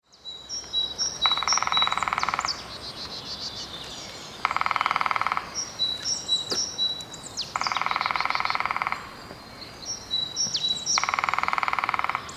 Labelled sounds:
Lesser Spotted Woodpecker (Dryobates minor)
- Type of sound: drumming
- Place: Naturpark Stromberg-Heuchelberg, Baden-Württemberg, Germany
- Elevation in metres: 400
- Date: 2015-04-13
- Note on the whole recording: Series of drum rolls not complete, I missed the first 4 or 5. Bird perched somewhere high up on deciduous tree. Noon in deciduous forest. Probably same bird as XC236432